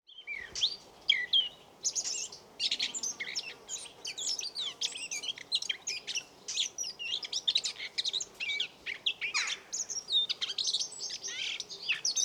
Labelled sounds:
Eurasian Blackcap (Sylvia atricapilla)
- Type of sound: subsong
- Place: Cordes-sur-Ciel, Tarn, Occitanie, France
- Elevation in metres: 260
- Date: 2023-03-26 11:30
- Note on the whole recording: Same bird as XC788430. High-pass filtered. fr-2le + pro mini parabolic + pip mic + vxlr pro